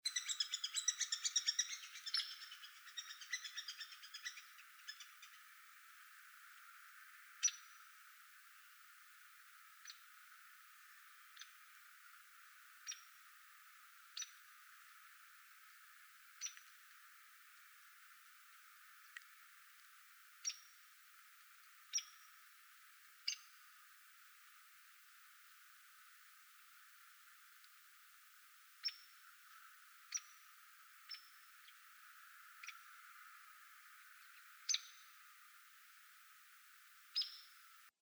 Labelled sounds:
Hairy Woodpecker (Leuconotopicus villosus)
- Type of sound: call, interaction calls
- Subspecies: hyloscopus
- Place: Observatorio area, Sierra San Pedro Martir, Baja California, Mexico
- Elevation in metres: 2500
- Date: 2012-08-18 11:35